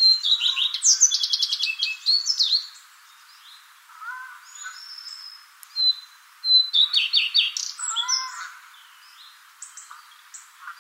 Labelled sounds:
Common Redstart (Phoenicurus phoenicurus)
- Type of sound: song